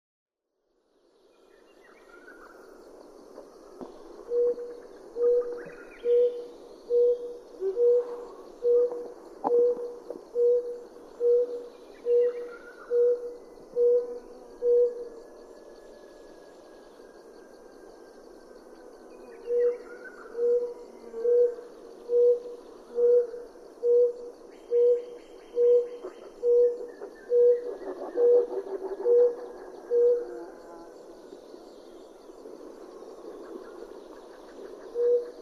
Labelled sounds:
Hairy-breasted Barbet (Tricholaema hirsuta)
- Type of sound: song
- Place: Budongo Eco lodge, Uganda
- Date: 2022-06-17 18:00